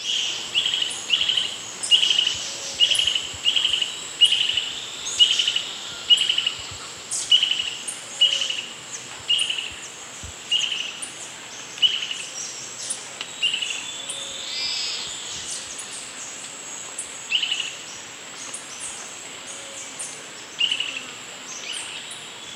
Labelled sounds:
Yellow-throated Flycatcher (Conopias parvus)
- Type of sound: call
- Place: Km 67 area, Bolivar, Venezuela
- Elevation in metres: 100
- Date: 2002-08-03 10:00
- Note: ID certainty 100%. (Archiv. tape 159 side A track 19 seq. A)